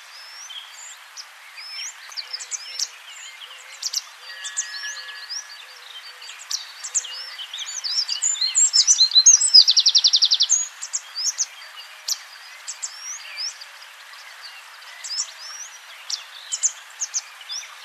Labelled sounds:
Grey Wagtail (Motacilla cinerea)